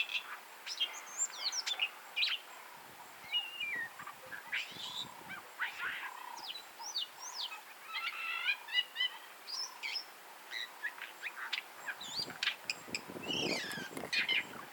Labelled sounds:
Mocking Cliff Chat (Thamnolaea cinnamomeiventris)